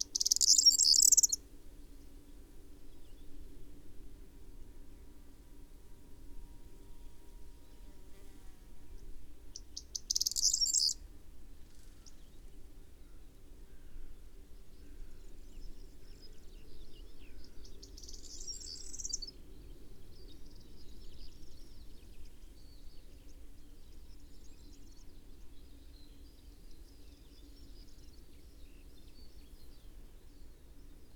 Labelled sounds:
Corn Bunting (Emberiza calandra)
- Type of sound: song